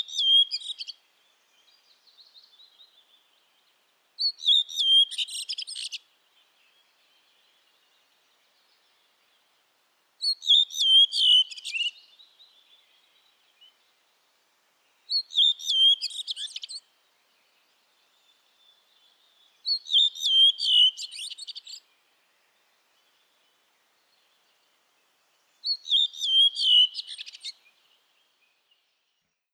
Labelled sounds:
Redwing (Turdus iliacus)
- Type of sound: song